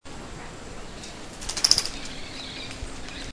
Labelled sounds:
Banded Cotinga (Cotinga maculata)
- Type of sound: wing sounds of a male
- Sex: male
- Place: RPPN Estação Veracel, Porto Seguro, Bahia, Brazil
- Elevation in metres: 80
- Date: 2010-02-13 08:30